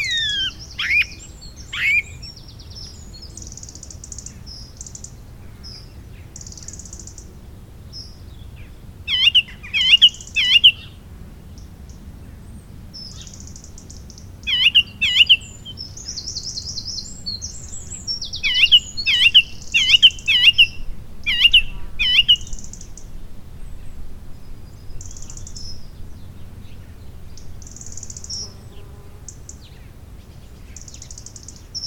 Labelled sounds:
Song Thrush (Turdus philomelos)
- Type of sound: song